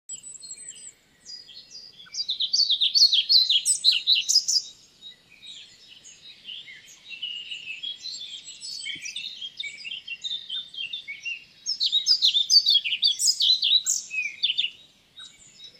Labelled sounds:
European Pied Flycatcher (Ficedula hypoleuca)
- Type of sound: song
- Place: Brandenburg (near Storkow (Mark)), Brandenburg, Germany
- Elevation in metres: 50
- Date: 2017-05-03 05:35